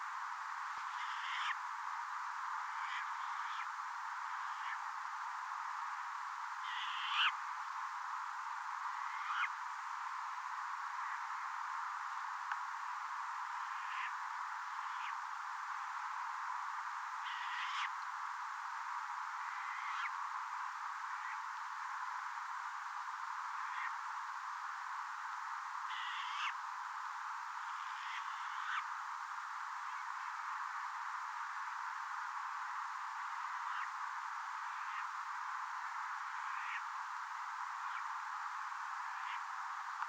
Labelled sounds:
Short-eared Owl (Asio flammeus)
- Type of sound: flight call
- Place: Lescar, Pyrénées-Atlantiques, Aquitaine, France
- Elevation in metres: 180
- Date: 2015-12-14 17:30
- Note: 2 flying birds calling when they meet